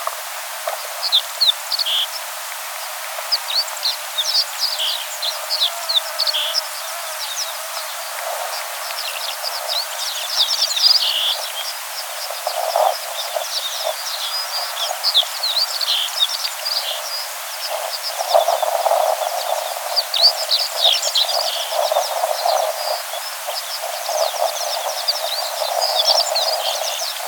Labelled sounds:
Meadow Bunting (Emberiza cioides)
- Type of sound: song
- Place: Yahii Nuur, Sergelen, Dornod, Mongolia
- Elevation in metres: 650
- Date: 2019-07-15 10:00